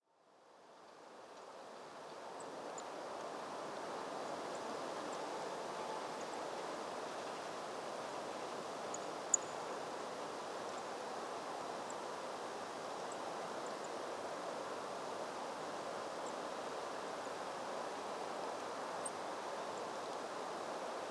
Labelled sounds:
Song Thrush (Turdus philomelos)
- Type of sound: nocturnal flight call
- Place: Tarnos, Landes, Nouvelle-Aquitaine, France
- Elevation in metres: 40
- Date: 2021-10-08 05:58
- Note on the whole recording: filters used : high pass, fade in, fade out